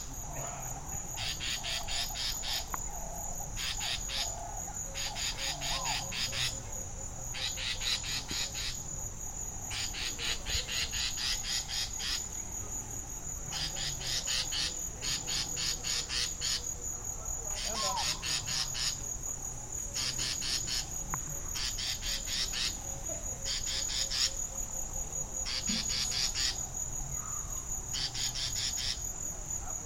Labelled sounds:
White-bellied Tit (Melaniparus albiventris)
- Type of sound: call
- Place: Manyoni, Singida, Tanzania
- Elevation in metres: 1400
- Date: 2014-06-13 18:15
- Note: calling at dusk, just before going to roost in a hollow branch